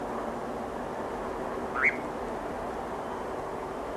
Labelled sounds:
European Nightjar (Caprimulgus europaeus)
- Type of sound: flight call, nocturnal flight call
- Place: Saint-Rambert-d'Albon, Drôme, Auvergne-Rhône-Alpes, France
- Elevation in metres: 160
- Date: 2023-08-12 03:10